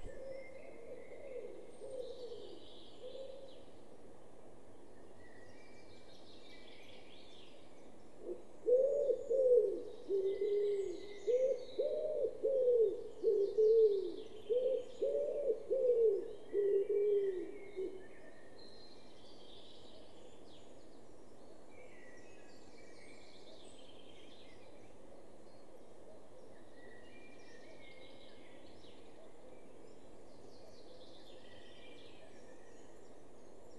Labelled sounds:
Common Wood Pigeon (Columba palumbus)
- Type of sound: song